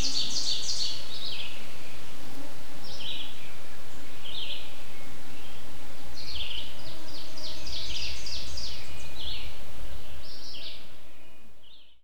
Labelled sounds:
Ovenbird (Seiurus aurocapilla)
- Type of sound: song